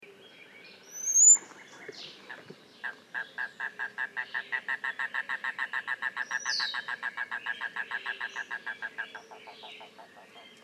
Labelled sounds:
Mangrove Cuckoo (Coccyzus minor)
- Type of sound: call
- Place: Arroyo La Aduana, Álamos, Sonora, Mexico
- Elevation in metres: 600
- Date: 2019-07-23 07:38
- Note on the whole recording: first call slightly a fragment it appears, second complete after 1:30; another bird behind me faintly audible after 0:30 as a short call